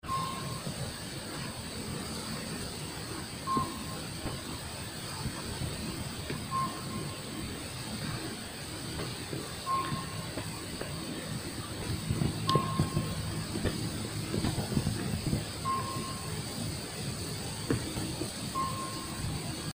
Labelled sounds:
Northern Pygmy Owl (Glaucidium californicum)
- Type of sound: call
- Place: Bellingham, Whatcom County, Washington, United States
- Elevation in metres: 400
- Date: 2019-02-21 15:00